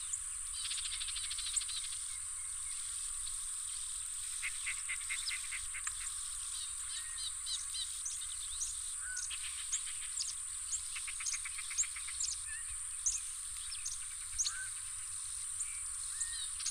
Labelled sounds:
Botteri's Sparrow (Peucaea botterii)